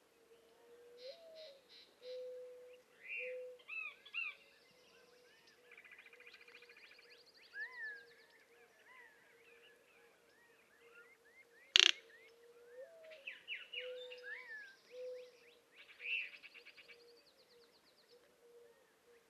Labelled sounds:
Greater Roadrunner (Geococcyx californianus)
- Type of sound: bill rattle